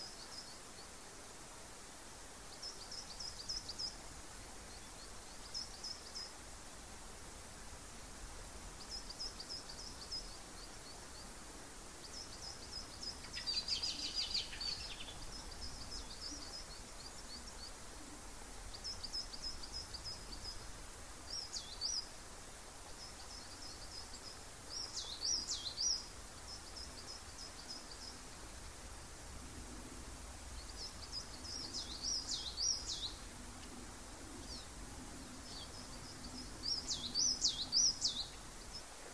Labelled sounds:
Coal Tit (Periparus ater)